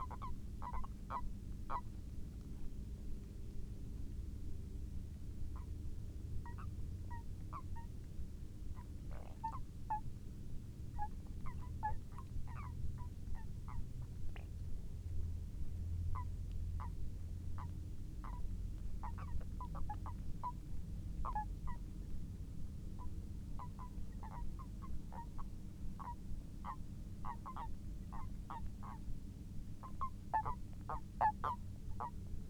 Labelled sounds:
Common Toad (Bufo bufo)
- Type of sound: advertisement call